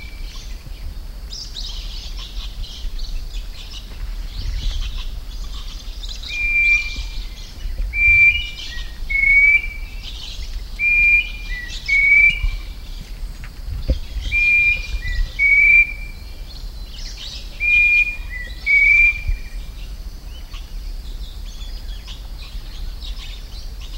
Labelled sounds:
Chestnut-breasted Cuckoo (Cacomantis castaneiventris)
- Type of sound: song